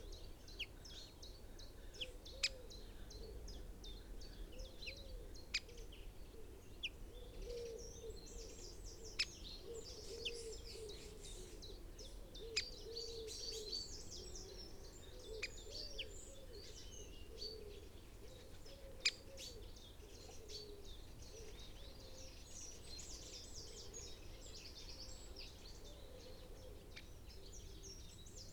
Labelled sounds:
Great Spotted Woodpecker (Dendrocopos major)
- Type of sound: call
- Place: Ryedale District (near West Lutton), North Yorkshire, England, United Kingdom
- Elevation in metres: 100
- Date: 2015-09-18 07:46
- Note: Great spotted woodpecker call ... not filtered ... parabolic ... background noise